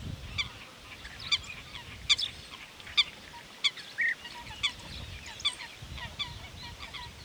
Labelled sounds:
Eurasian Coot (Fulica atra)
- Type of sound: call
- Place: Jurilovca, Jurilovca, Tulcea, Romania
- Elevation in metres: 0
- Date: 2023-07-04 17:54
- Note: Muddy shore of small liman with reed beds. Bird calling from a reed bed. No edit